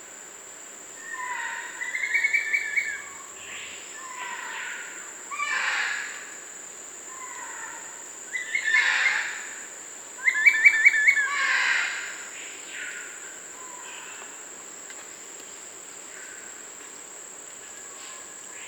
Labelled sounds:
Bright-rumped Attila (Attila spadiceus)
- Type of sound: two different calls